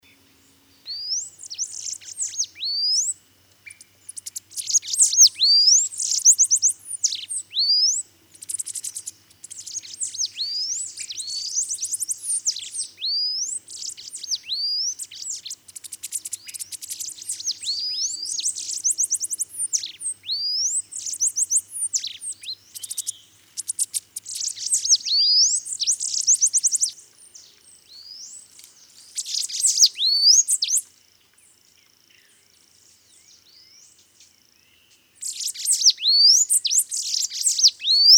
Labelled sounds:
Bananaquit (Coereba flaveola)
- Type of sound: song
- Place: Porto Grande, AP. Campina south of town, Brazil
- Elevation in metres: 90
- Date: 2000-12-05 06:59
- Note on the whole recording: Natural song of several birds in cerrado vegetation on one side of the road and a plantation of slash pine on the other - 5-10m distance from mic